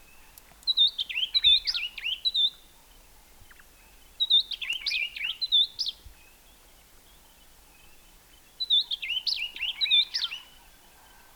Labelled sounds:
White-browed Scrub Robin (Cercotrichas leucophrys)
- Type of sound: song
- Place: Erongo Region, Namibia
- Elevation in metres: 1200
- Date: 2018-11-04 06:00